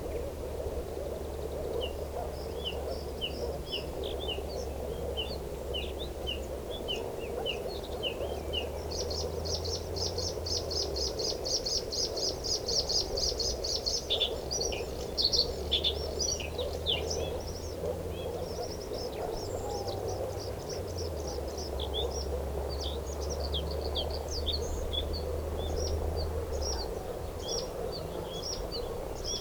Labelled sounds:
Bluethroat (Luscinia svecica)
- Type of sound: song